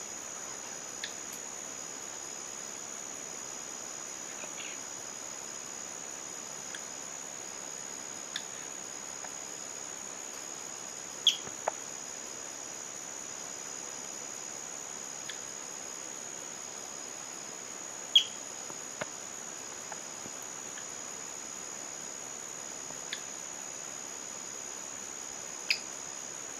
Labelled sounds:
Pearly-vented Tody-Tyrant (Hemitriccus margaritaceiventer)
- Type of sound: call
- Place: Iguatama, Minas Gerais, Brazil
- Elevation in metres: 700
- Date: 2013-05-02 10:00